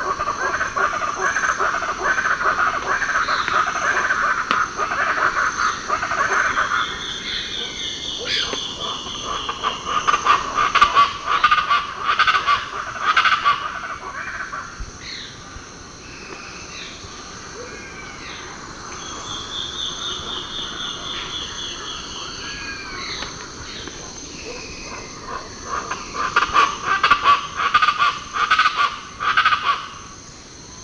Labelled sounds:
Speckled Chachalaca (Ortalis guttata)
- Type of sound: song